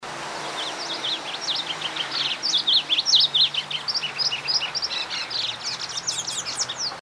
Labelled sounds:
Variable Seedeater (Sporophila corvina)
- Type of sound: song
- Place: San Joaquin Marsh, San Vito, Puntarenas, Costa Rica
- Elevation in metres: 1200
- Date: 2012-07-05